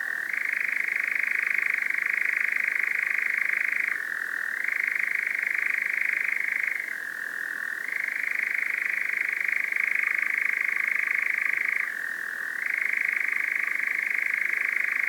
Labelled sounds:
European Nightjar (Caprimulgus europaeus)
- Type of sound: song